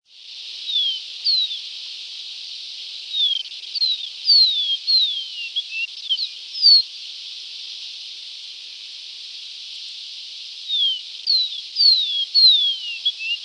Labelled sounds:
Tawny-bellied Seedeater (Sporophila hypoxantha)
- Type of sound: song
- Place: Las Cruces, Gualeguaychu, Entre Rios, Argentina
- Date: 2001-02-12